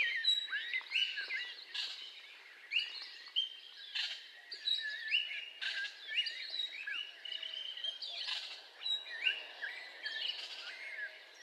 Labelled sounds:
Streak-backed Oriole (Icterus pustulatus)
- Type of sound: dawn song